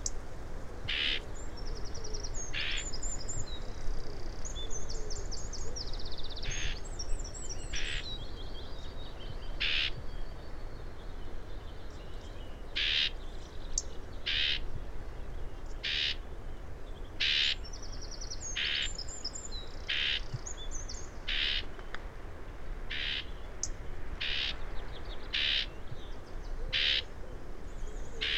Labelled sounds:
Common Whitethroat (Curruca communis)